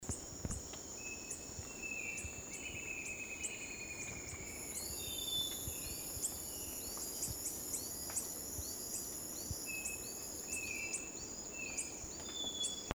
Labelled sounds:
Blue-whiskered Tanager (Tangara johannae)
- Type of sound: call
- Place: 20km NNE Pedro Vicente Maldonado, Imbabura, Ecuador
- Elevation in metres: 500
- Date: 1997-07-14 08:00
- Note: Natural vocalizations from a bird about 3m up in sapling in understory. Collected (MECN)